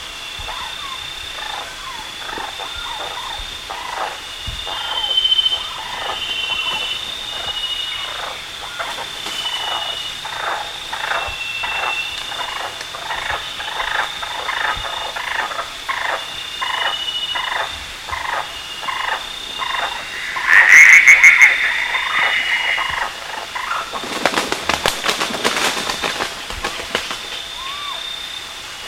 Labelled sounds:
Band-tailed Guan (Penelope argyrotis)
- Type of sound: song